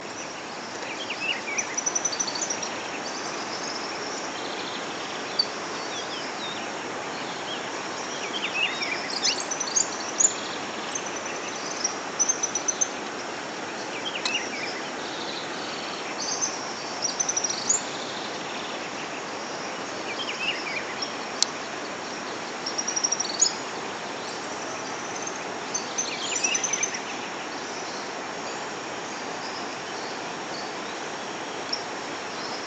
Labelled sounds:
Cattle Tyrant (Machetornis rixosa)
- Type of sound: song
- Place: Santa María, Boyacá, Colombia
- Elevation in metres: 750
- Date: 2016-06-15 08:39